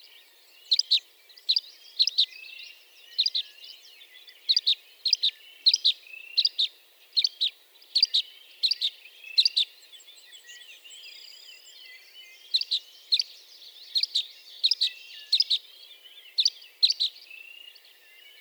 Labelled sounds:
Tree Swallow (Tachycineta bicolor)
- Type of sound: dawn song